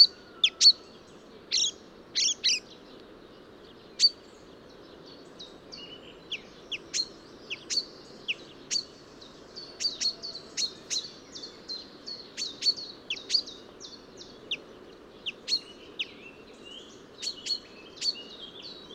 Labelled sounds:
Marsh Warbler (Acrocephalus palustris)
- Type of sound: song